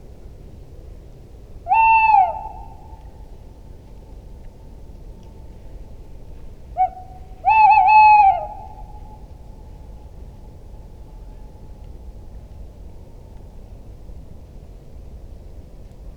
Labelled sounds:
Tawny Owl (Strix aluco)
- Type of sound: song
- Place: Grystaviken, Enköping, Uppsala län, Sweden
- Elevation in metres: 0
- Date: 2023-04-27 23:09